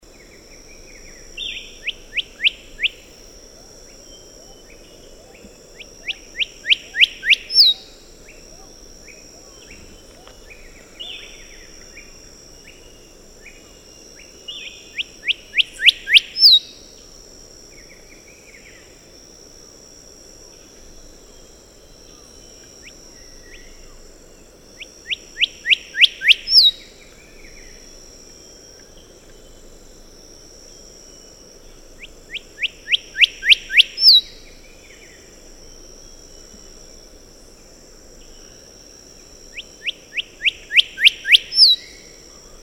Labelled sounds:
Black-headed Whistler (Pachycephala monacha)
- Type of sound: song
- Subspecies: lugubris
- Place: Ok Ma road, Tabubil, Western Province, Papua New Guinea
- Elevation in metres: 750
- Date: 2007-06-26 07:03
- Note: Bird not seen and ID uncertain. ID'ed much later with little field knowledge at hand